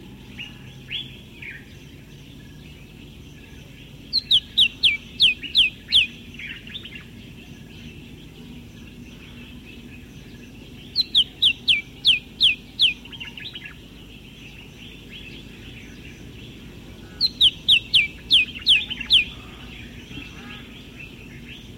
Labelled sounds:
Splendid Sunbird (Cinnyris coccinigastrus)
- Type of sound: song